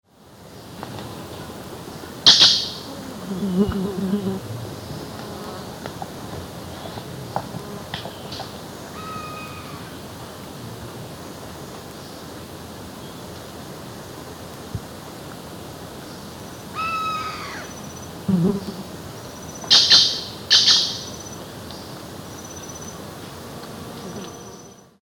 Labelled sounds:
Squirrel Cuckoo (Piaya cayana)
- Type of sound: call
- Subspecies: mesura
- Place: Morona-Santiago: e-slope Cord. de Cutucú: Uuntsuants, Ecuador
- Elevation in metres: 1000
- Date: 2002-01-26 16:00